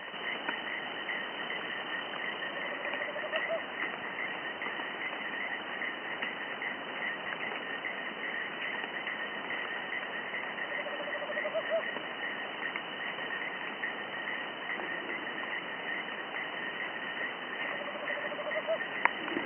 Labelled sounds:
Tropical Screech Owl (Megascops choliba)
- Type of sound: song
- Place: Cabo Frio, Amazonas, Brazil
- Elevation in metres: 140
- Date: 2018-06-26 05:07
- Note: High pass filter and amplification applied